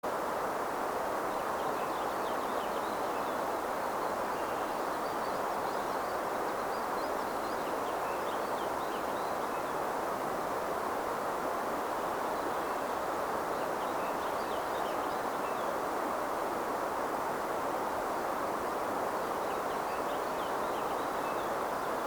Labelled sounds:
Common Sandpiper (Actitis hypoleucos)
- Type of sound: song
- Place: Momskiy Natsional'nyy Ulus, Sakha Republic, Russian Federation
- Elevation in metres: 420
- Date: 2021-06-16 22:30